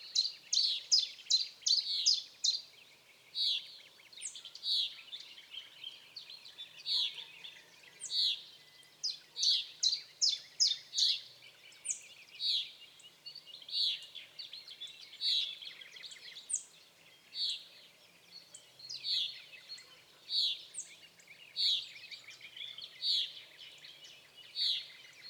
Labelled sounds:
Common Chiffchaff (Phylloscopus collybita)
- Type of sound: song